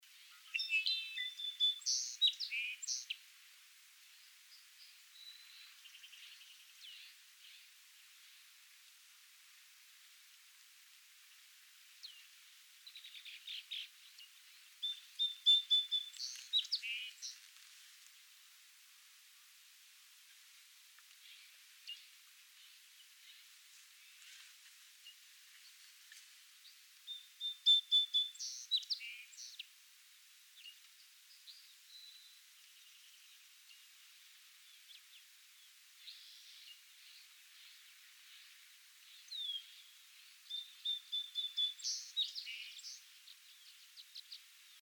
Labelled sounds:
Song Sparrow (Melospiza melodia)
- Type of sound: song
- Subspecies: heermanni
- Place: Arrastre Creek at 3N03, San Bernardino Mountains, San Bernardino, California, United States
- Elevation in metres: 1700
- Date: 2001-05-22
- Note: cooperi in G&M